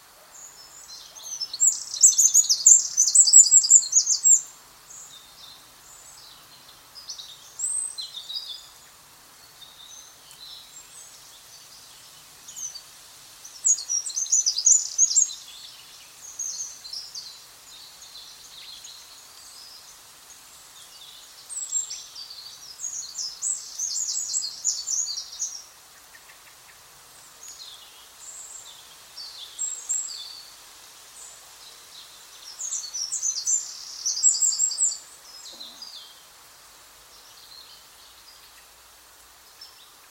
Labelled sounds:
Eurasian Wren (Troglodytes troglodytes)
- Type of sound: song